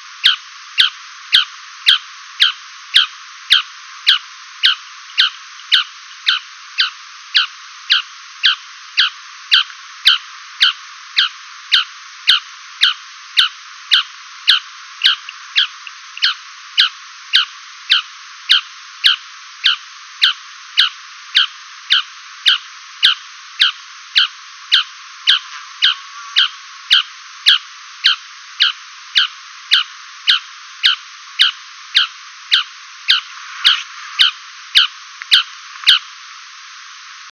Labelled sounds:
Neblina Tapaculo (Scytalopus altirostris)
- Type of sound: call